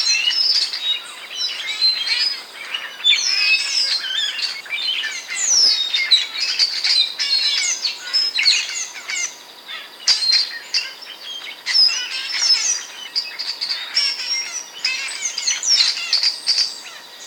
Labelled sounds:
Apo Myna (Goodfellowia miranda)
- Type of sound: call